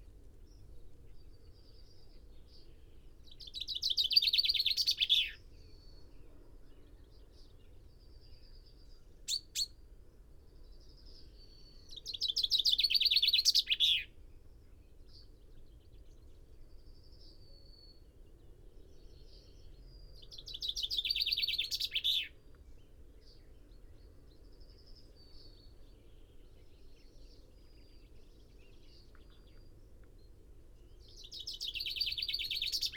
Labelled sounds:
Common Chaffinch (Fringilla coelebs)